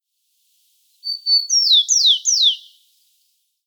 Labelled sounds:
Rufous-collared Sparrow (Zonotrichia capensis)
- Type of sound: song
- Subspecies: chilensis
- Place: PN La Campana, Chile
- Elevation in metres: 500
- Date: 2018-09-30 12:00